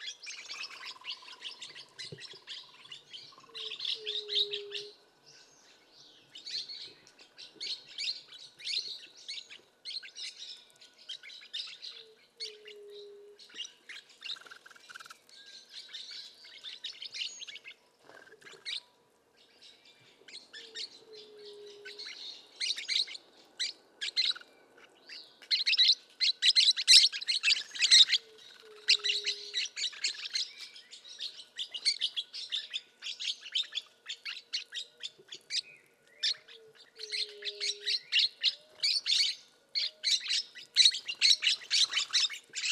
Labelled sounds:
Mexican Parrotlet (Forpus cyanopygius)
- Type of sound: call